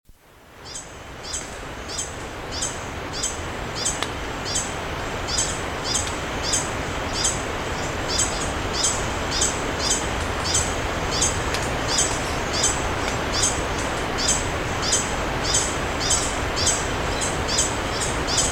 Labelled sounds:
Green Hermit (Phaethornis guy)